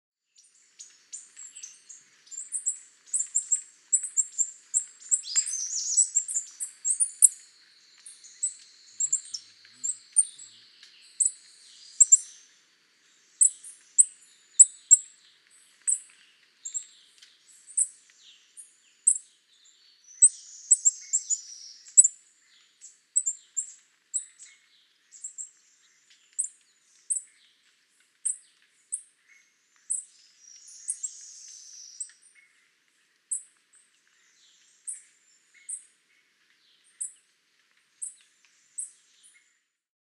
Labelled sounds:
Sooty-capped Bush Tanager (Chlorospingus pileatus)
- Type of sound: call
- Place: Cerro Colorado, Panama
- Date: 2015-02-28 8:00